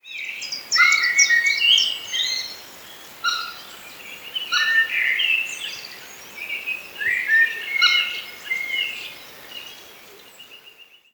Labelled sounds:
Black Woodpecker (Dryocopus martius)
- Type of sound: alarm call, call
- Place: Massingy-lès-Vitteaux, Côte-d'Or, Bourgogne-Franche-Comté, France
- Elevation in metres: 500
- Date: 2021-03-21 09:40